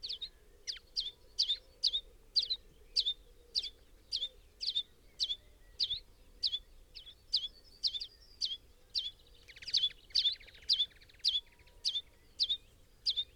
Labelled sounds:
Common Linnet (Linaria cannabina)
- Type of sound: call